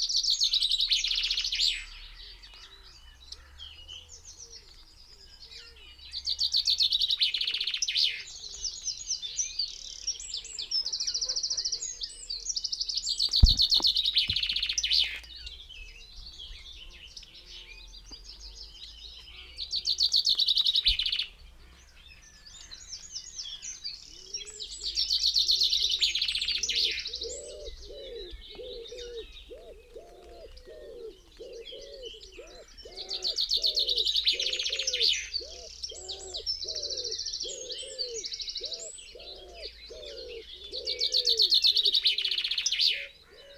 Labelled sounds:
Common Chaffinch (Fringilla coelebs)
- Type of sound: song